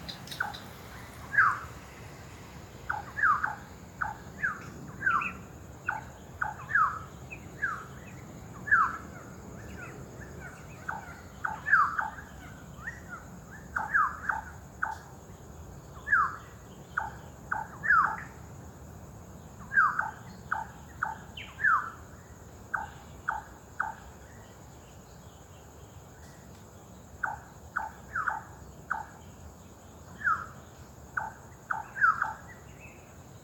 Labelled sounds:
Large-tailed Nightjar (Caprimulgus macrurus)
- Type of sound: dawn song
- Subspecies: schlegelii
- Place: Nightcliff, Darwin Municipality, Northern Territory, Australia
- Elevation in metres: 10
- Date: 2022-03-08 06:16